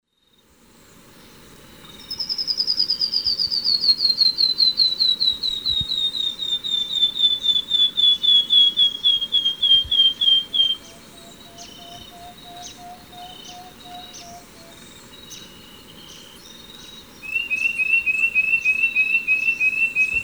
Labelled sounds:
Wing-banded Wren (Microcerculus bambla)
- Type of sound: song
- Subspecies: albigularis
- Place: Napo: Narupa, Ecuador
- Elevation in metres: 1200